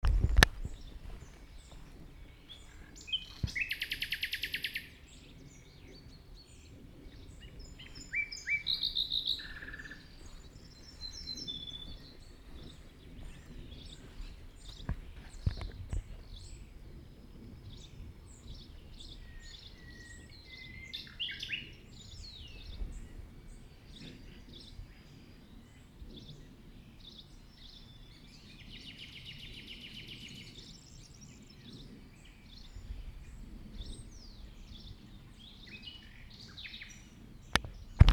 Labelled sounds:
Common Nightingale (Luscinia megarhynchos)
- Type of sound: song
- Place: Gmina Bojanowo (near Kawcze), rawicki, wielkopolskie, Poland
- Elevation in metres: 100
- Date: 2019-05-11 08:30